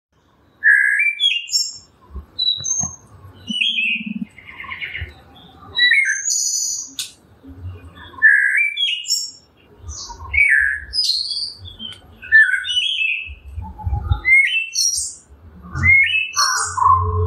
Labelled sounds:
Nilgiri Thrush (Zoothera neilgherriensis)
- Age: adult
- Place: Aracode, Nilgiris, Tamil Nadu, India
- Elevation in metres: 2000
- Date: 2022-04-06 08:30